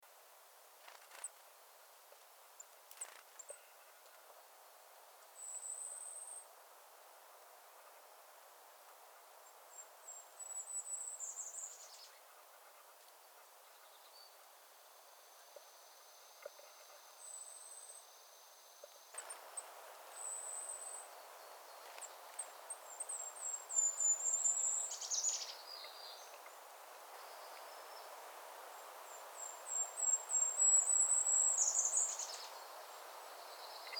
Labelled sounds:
Golden-crowned Kinglet (Regulus satrapa)
- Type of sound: song
- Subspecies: olivaceus
- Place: Keenes Horse Camp/ Muddy Meadows Area, Skamania County, Washington, United States
- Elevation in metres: 1300
- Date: 2015-06-17 10:46
- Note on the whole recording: Pair foraging together